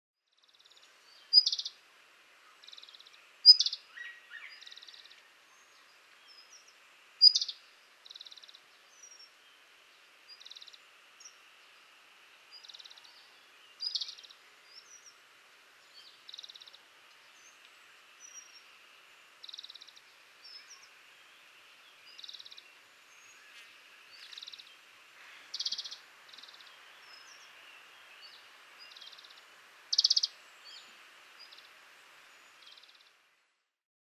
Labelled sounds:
Ultramarine Flycatcher (Ficedula superciliaris)
- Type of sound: call
- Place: Baijnath, Uttarakhand, India
- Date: 2019-04-15 17:00
- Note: Call of a female